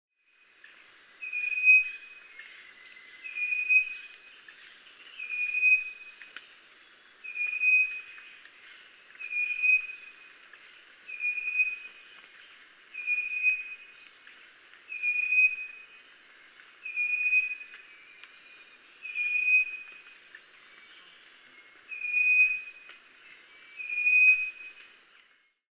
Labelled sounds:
Striped Wren-Babbler (Kenopia striata)
- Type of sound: song
- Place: Danum Valley, Sabah, Borneo, Malaysia
- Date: 2017-02-17 08:30